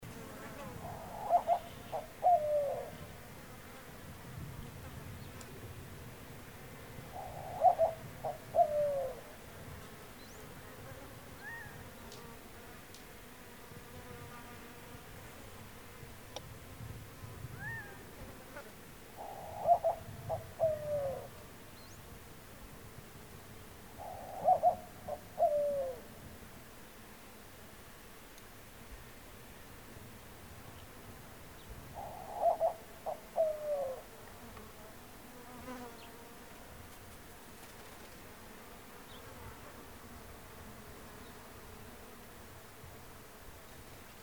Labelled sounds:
White-winged Dove (Zenaida asiatica)
- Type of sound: call, song
- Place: Canon Guadalupe, Sierra Juarez, Baja California, Mexico
- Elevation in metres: 300
- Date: 2008-05-08 18:00